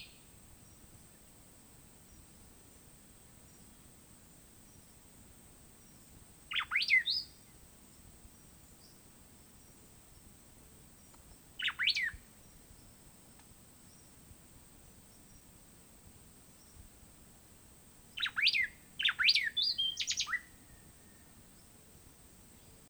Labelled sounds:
Bay Wren (Cantorchilus nigricapillus)
- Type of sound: song